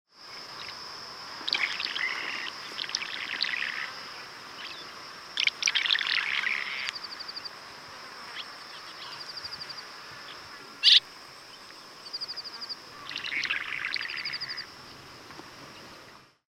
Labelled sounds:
Greater Striped Swallow (Cecropis cucullata)
- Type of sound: song
- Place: Dambo near Mbulo forest, North-western province, Zambia
- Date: 2019-09-26 16:00
- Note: Song and call in flight